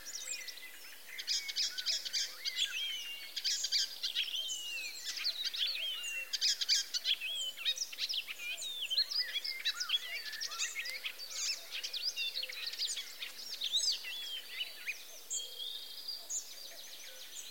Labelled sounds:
Icterine Warbler (Hippolais icterina)
- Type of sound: song